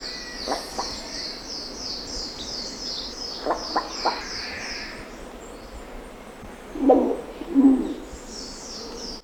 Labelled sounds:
Wompoo Fruit Dove (Ptilinopus magnificus)
- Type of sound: call
- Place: O'Reilly's Rainforest Retreat, Lamington National Park, Queensland, Australia
- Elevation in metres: 900
- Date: 2017-01-11 17:30
- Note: Typical calls